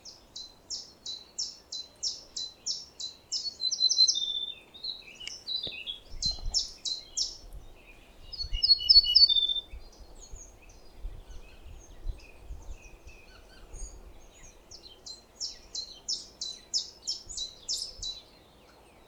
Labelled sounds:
Ortolan Bunting (Emberiza hortulana)
- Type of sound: song